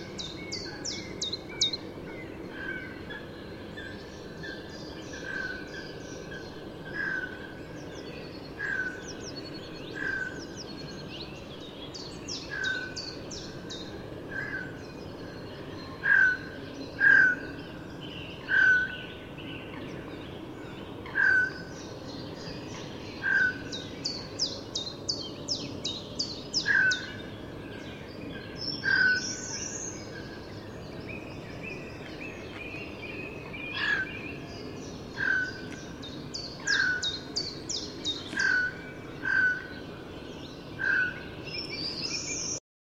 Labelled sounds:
Eurasian Jay (Garrulus glandarius)